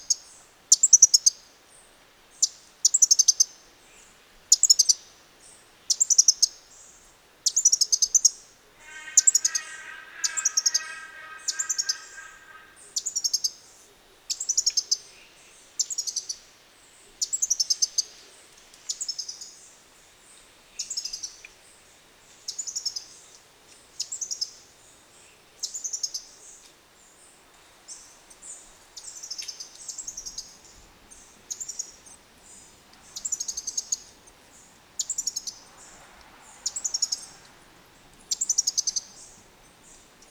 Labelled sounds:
African Dusky Flycatcher (Muscicapa adusta)
- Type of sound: song